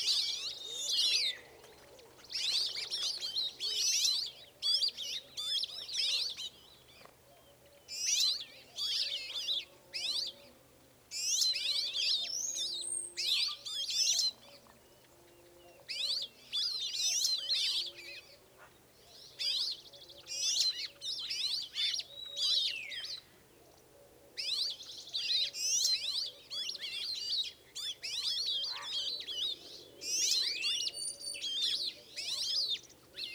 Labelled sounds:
Rock Sparrow (Petronia petronia)
- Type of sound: call